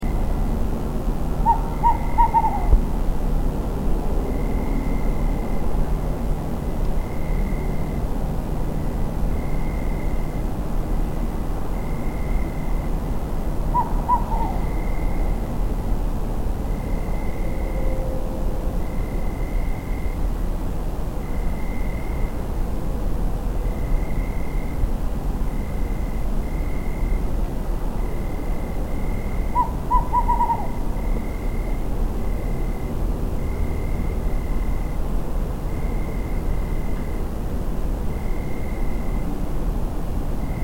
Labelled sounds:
Western Screech Owl (Megascops kennicottii)
- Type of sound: song
- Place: Mx, Distrito Federal, Lomas de Bezares, Calle Colina, Mexico
- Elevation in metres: 2400
- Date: 2013-04-04 03:00
- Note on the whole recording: singing in a barranca, may be a second bird in the far. recording done in Mexico city so, sorry for quality